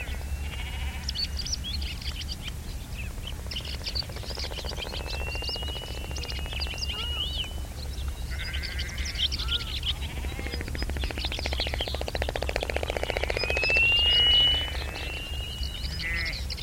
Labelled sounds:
Eastern Clapper Lark (Mirafra fasciolata)
- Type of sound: flight call